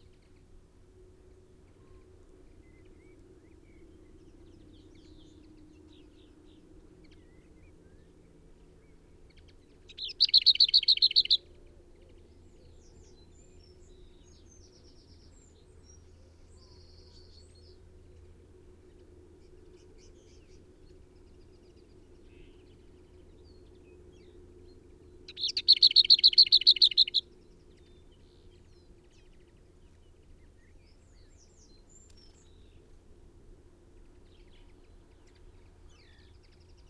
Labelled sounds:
Lesser Whitethroat (Curruca curruca)
- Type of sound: song